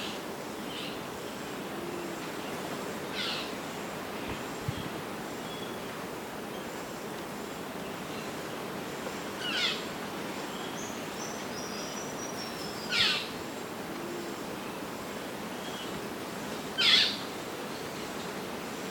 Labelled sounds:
Mariana Fruit Dove (Ptilinopus roseicapilla)
- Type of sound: song